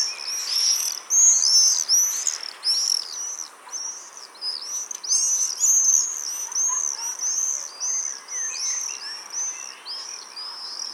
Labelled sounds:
Common Swift (Apus apus)